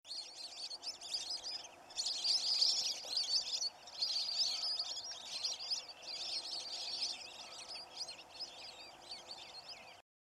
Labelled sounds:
Lesser Whistling Duck (Dendrocygna javanica)
- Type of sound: call
- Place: Chhatri Lake, Amravati, Maharashtra, India
- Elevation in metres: 360
- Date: 2014-04-04 18:29
- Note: Flock of 30 birds seen in flight and landed in front of mine at the bank of waterbody